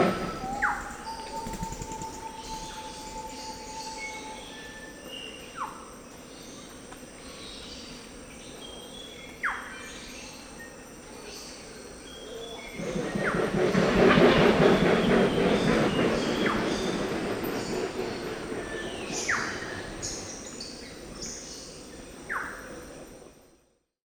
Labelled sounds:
Blyth's Hornbill (Rhyticeros plicatus)
- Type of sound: call